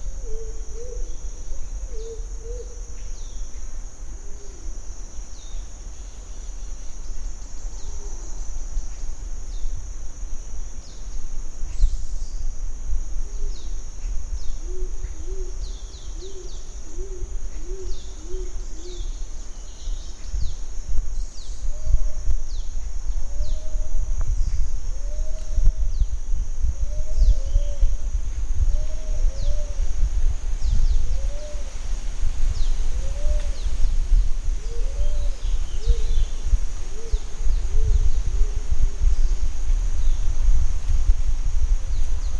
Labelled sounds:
Little Cuckoo-Dove (Macropygia ruficeps)
- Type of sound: song